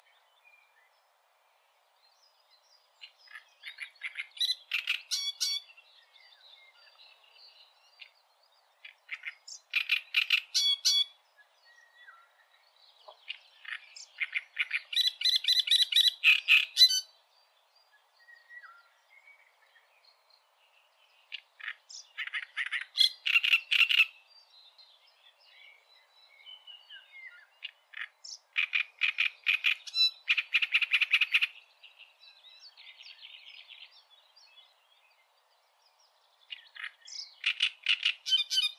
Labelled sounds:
Great Reed Warbler (Acrocephalus arundinaceus)
- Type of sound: song
- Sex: male
- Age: adult
- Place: Oder-Spree (near Spreenhagen), Brandenburg, Germany
- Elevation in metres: 40
- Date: 2023-05-21 04:57